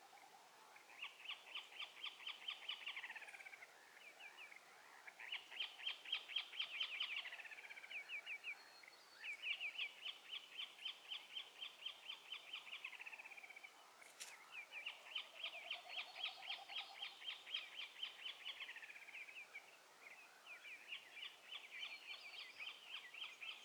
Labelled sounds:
Semipalmated Plover (Charadrius semipalmatus)